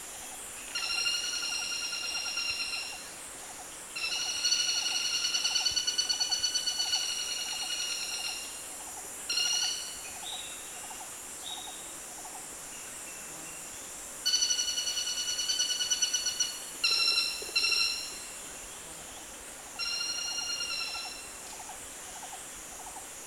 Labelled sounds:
Greater Flameback (Chrysocolaptes guttacristatus)
- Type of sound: call
- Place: Kaeng Krachan National Park, Ban Krang, KM 15-18, Phetchaburi, Thailand
- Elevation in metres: 320
- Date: 2014-03-14 09:45
- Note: 3 birds together, in more open forest at western side of streambed area